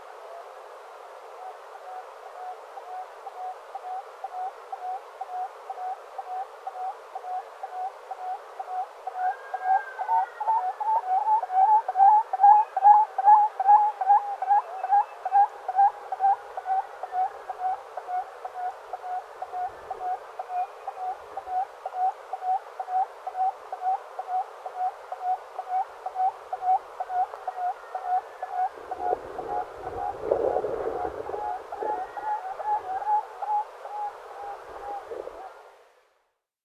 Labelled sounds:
Grey-breasted Seedsnipe (Thinocorus orbignyianus)